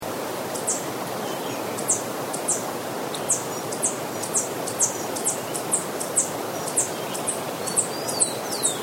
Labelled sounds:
Fulvous-headed Brushfinch (Atlapetes fulviceps)
- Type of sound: call
- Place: Río Escalera lower camp, Tariquia, Tarija, Bolivia
- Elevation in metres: 2000
- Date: 1992-10-02 7:00